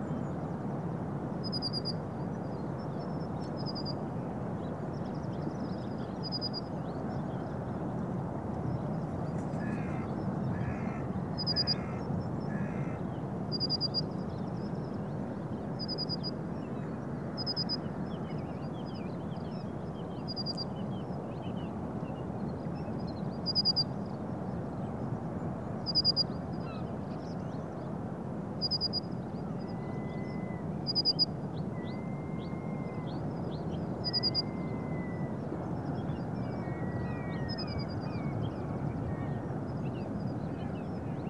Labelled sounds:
Dunnock (Prunella modularis)
- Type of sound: call